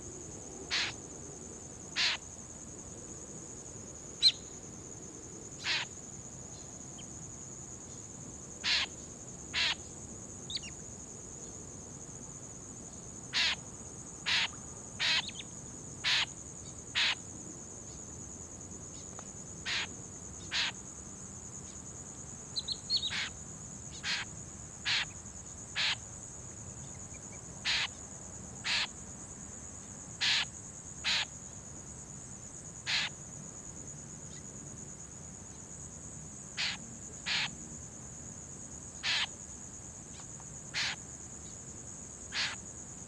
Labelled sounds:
Common Snipe (Gallinago gallinago)
- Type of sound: call
- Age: adult
- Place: Kin, Okinawa, Japan
- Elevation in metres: 10
- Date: 2022-10-07 18:30